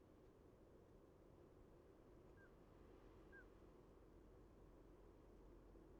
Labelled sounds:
Common Scoter (Melanitta nigra)
- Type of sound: nocturnal flight call
- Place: Blåvand Fuglestation, Denmark
- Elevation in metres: 10
- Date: 2021-04-01 00:15